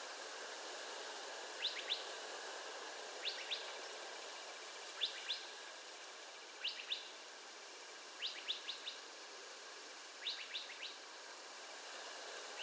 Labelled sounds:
Curve-billed Thrasher (Toxostoma curvirostre)